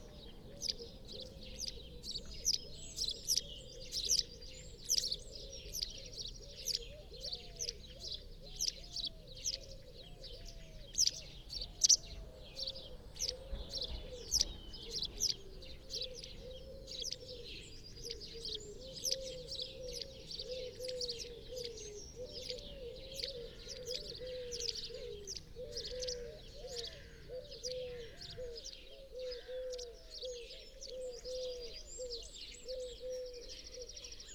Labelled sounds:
White Wagtail (Motacilla alba)
- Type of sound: call